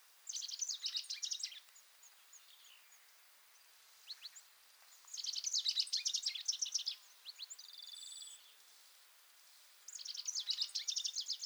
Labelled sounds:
Rufous-crowned Sparrow (Aimophila ruficeps)
- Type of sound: song